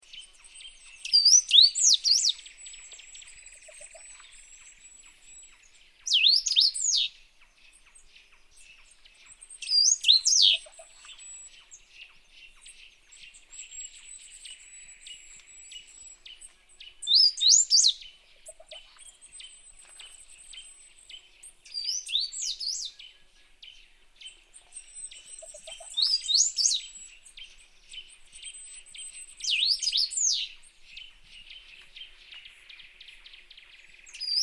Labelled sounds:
Tricolored Brushfinch (Atlapetes tricolor)
- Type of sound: song
- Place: Bosque Shollet, Villa Rica-Oxapampa Road, Pasco, Peru
- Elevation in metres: 2400
- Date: 2011-09-29 05:40
- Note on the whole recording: natural vocalization; song at dawn